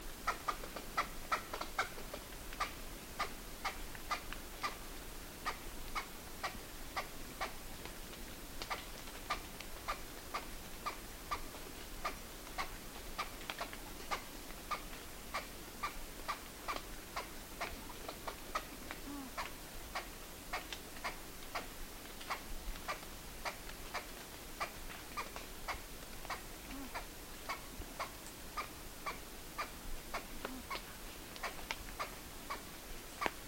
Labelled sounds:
Andean Guan (Penelope montagnii)
- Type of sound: call
- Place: PNN Chingaza, sector Palacio, Colombia
- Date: 2005-07-06 7:30
- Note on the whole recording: Pareja